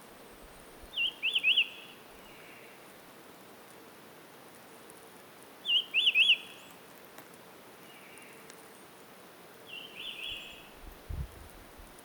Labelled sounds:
White-whiskered Laughingthrush (Trochalopteron morrisonianum)
- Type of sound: song